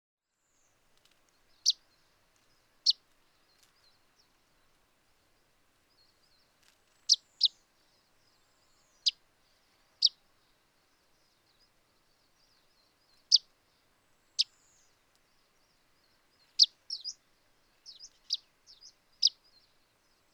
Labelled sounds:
Tickell's Leaf Warbler (Phylloscopus affinis)
- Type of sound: song,call
- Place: Lokat Bangus (Little Bangus Valley), Jammu and Kashmir, India
- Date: 2019-06-28 5:58